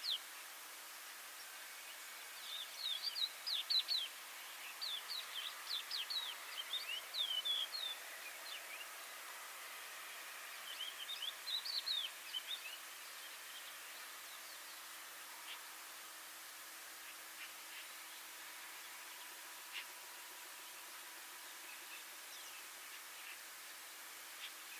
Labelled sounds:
Crested Lark (Galerida cristata)
- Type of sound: song